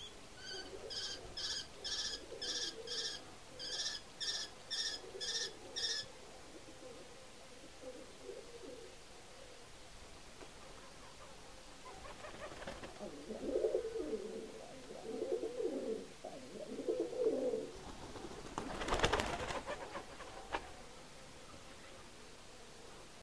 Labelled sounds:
Common Kestrel (Falco tinnunculus)
- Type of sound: call